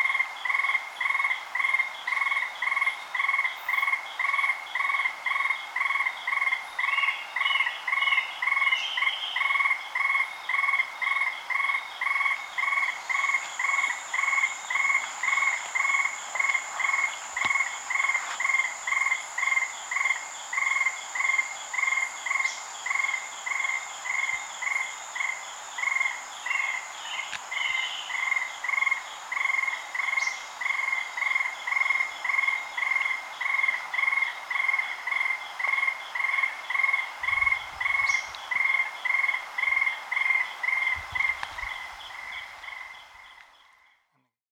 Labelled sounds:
Tatama Tapaculo (Scytalopus alvarezlopezi)
- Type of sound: song